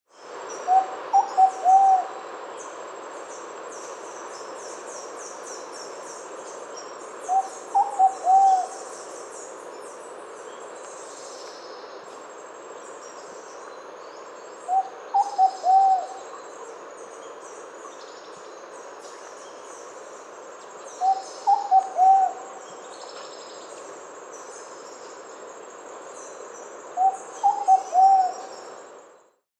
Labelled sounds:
Short-billed Pigeon (Patagioenas nigrirostris)
- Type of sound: song
- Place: Ibe Igar trail, Nusagandi, Panama
- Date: 2015-02-22 10:00